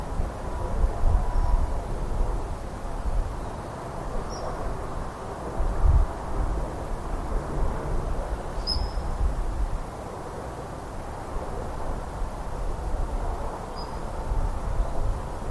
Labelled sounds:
Eurasian Coot (Fulica atra)
- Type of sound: nocturnal flight call
- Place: Gent, Oost-Vlaanderen, Vlaanderen, Belgium
- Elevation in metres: 10
- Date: 2020-03-31 3:40
- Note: Nighttime city recording. Short high pitched calles, couple of seconds in between. Don't know which bird yet. Edit (2020-03-31): solved in forum